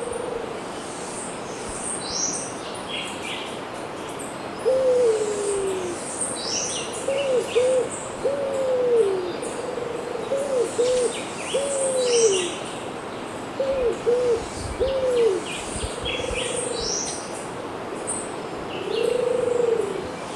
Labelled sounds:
Scaly-naped Pigeon (Patagioenas squamosa)